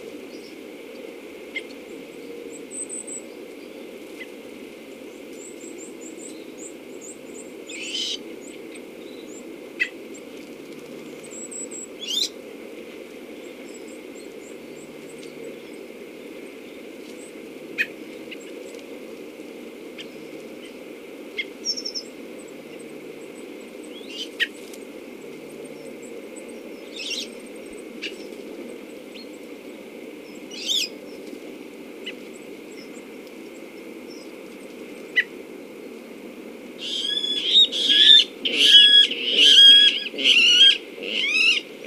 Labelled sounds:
Water Rail (Rallus aquaticus)
- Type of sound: call